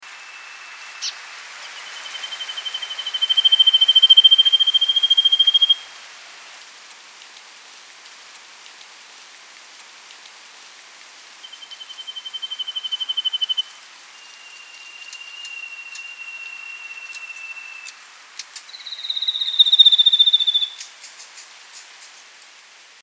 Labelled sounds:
Trilling Cisticola (Cisticola woosnami)
- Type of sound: song
- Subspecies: lufira
- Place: Malawi - Luwawa Forest Lodge area, Mzimba, Northern Region, Malawi
- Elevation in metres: 1600
- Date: 2015-11-28 15:38
- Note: Same bird as XC311657